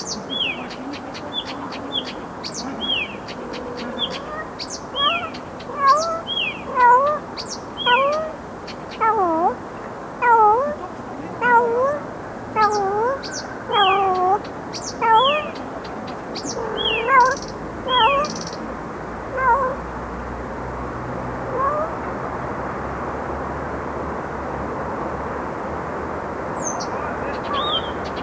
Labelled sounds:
Blyth's Reed Warbler (Acrocephalus dumetorum)
- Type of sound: song